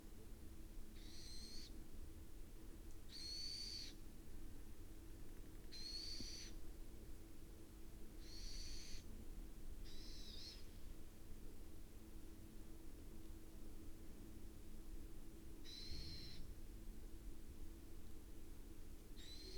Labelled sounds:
Little Owl (Athene noctua)
- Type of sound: call
- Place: Ryedale District (near Helperthorpe), North Yorkshire, England, United Kingdom
- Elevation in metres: 70
- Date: 2017-07-16 22:39